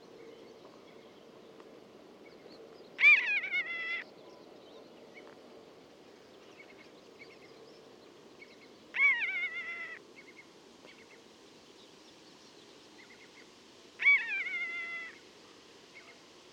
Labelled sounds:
Common Buzzard (Buteo buteo)
- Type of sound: flight call